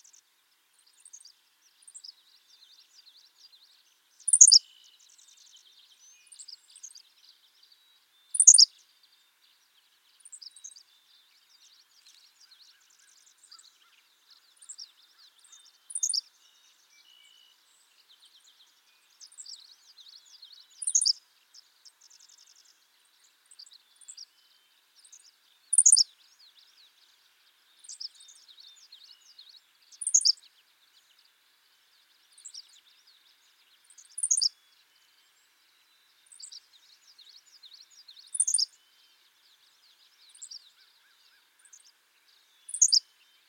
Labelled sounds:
Henslow's Sparrow (Centronyx henslowii)
- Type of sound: song